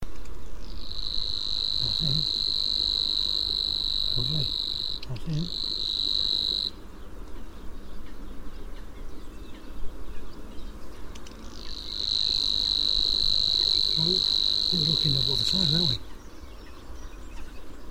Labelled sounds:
Savi's Warbler (Locustella luscinioides)
- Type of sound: Song
- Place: Lodmoor, Dorset, United Kingdom
- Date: 2011-05-21 20:30
- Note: Some birder chatter in background!